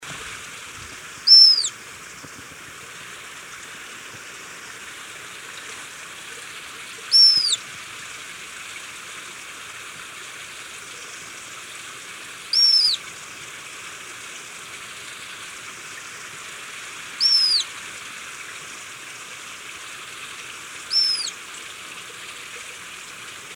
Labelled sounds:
Mouse-colored Thistletail (Asthenes griseomurina)
- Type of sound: call
- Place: Zamora-Chinchipe: Quebrada Calderón, upper Río Isimanchi, Cordillera Las Lagunillas, Ecuador
- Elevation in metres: 3300
- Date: 1992-11-09 10:00